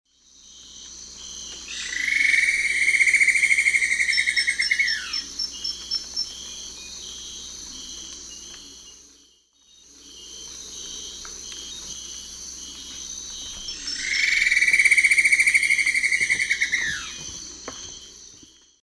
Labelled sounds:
Cinnamon-throated Woodcreeper (Dendrexetastes rufigula)
- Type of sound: song
- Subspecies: devillei
- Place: Sucumbíos: 'Sacha Lodge', n bank Río Napo, Ecuador
- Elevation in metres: 220
- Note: Moore et al. 2013: Bird Sounds of Ecuador DVD At dawn. Interval halved